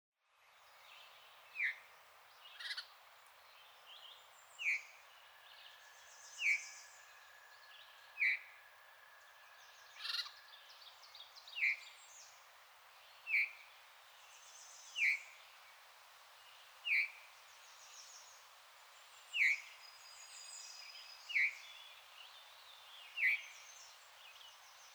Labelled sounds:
Veery (Catharus fuscescens)
- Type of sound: call
- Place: Oxbow NWR, Massachusetts, United States
- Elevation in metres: 70
- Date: 2012-05-16 18:50
- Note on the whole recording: several different calls, including a very different chattering call twice at the beginning